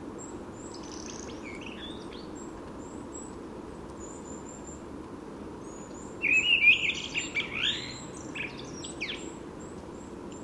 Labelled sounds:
Mistle Thrush (Turdus viscivorus)